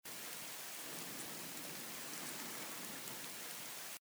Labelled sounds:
Olivaceous Thornbill (Chalcostigma olivaceum)
- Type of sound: call
- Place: Huarochirí, Junín, Peru
- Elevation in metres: 4700
- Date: 2015-07-15 13:30
- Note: A single 'tzit' call (barely audible at about 0:01) from a foraging bird as it flew low over peat bog from one Gentianella flower to another. The bird was within about 8m, but simply very quiet